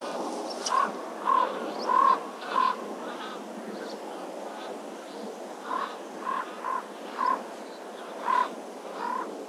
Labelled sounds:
Northern Raven (Corvus corax)
- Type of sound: call
- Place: Westbroek, De Bilt, Utrecht, Netherlands
- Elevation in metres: 0
- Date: 2015-10-20 14:52